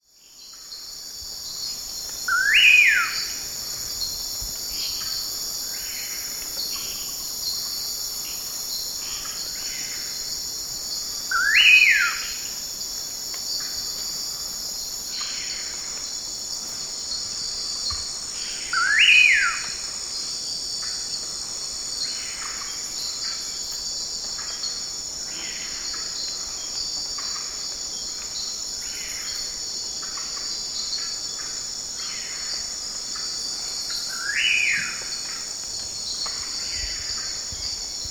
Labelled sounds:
Pauraque (Nyctidromus albicollis)
- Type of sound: song
- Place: Selva Bananito, Limón, Costa Rica
- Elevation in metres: 70
- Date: 2021-10-15 04:57
- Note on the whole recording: Typical song. Same individual as XC694951